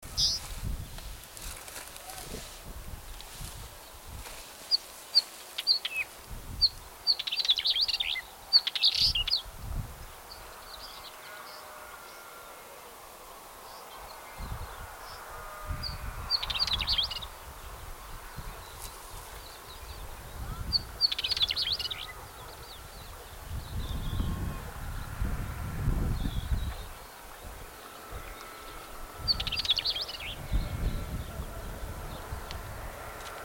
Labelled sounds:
Northern Wheatear (Oenanthe oenanthe)
- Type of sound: call, song
- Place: Ayvalık, Turkey
- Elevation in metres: 40
- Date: 2007-05-02 08:00
- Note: Showing signs of mimicry of Black eared Wheatear, both were present at the time